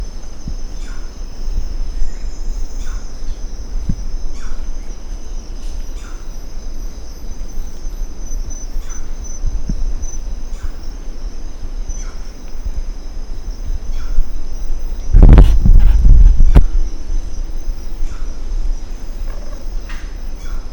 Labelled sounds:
Stresemann's Bristlefront (Merulaxis stresemanni)
- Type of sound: call
- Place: Macarani, Bahia, Brazil
- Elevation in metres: 320
- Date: 2016-09-17 17:00